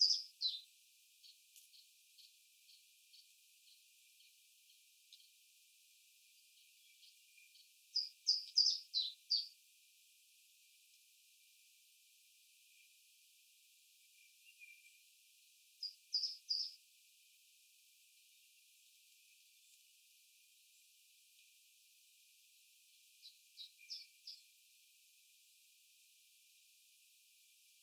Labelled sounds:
Common Chiffchaff (Phylloscopus collybita)
- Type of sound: song